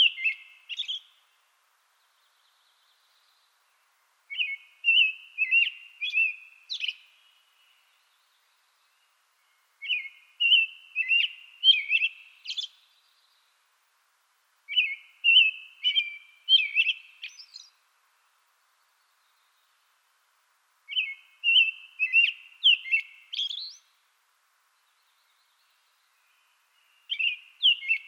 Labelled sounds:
American Robin (Turdus migratorius)
- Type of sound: song